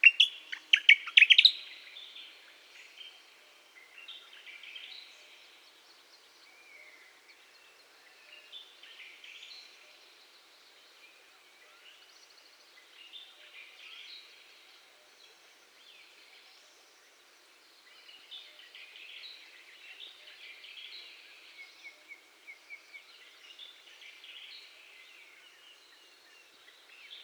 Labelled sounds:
Gray's Grasshopper Warbler (Helopsaltes fasciolatus)
- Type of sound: song